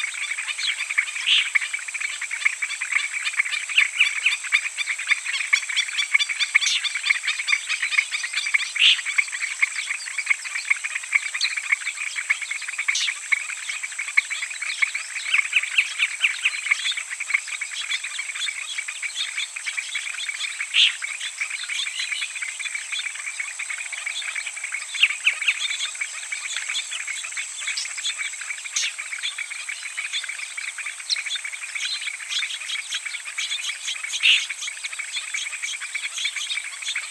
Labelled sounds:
Yellow-breasted Chat (Icteria virens)
- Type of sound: song